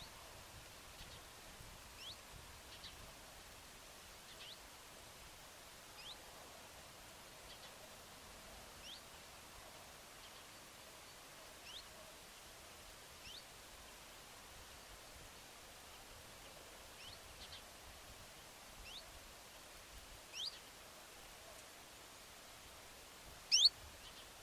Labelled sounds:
Common Chiffchaff (Phylloscopus collybita)
- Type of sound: call